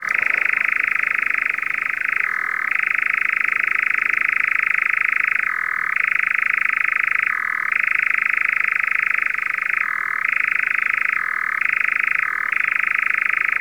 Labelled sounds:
European Nightjar (Caprimulgus europaeus)
- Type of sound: song
- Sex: male
- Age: adult
- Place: Great Britain (near Bronington), Wrexham Principal Area, Wales, United Kingdom
- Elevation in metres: 100
- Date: 2021-06-08 23:00
- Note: Male Nightjar churring from a tree at the edge of a lowland raised peat bog